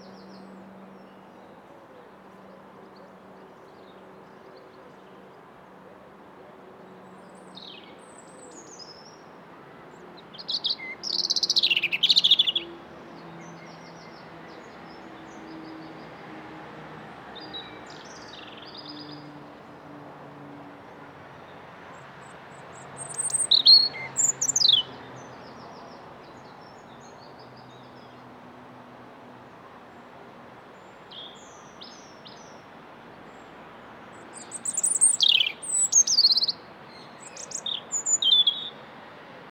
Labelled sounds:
European Robin (Erithacus rubecula)
- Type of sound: song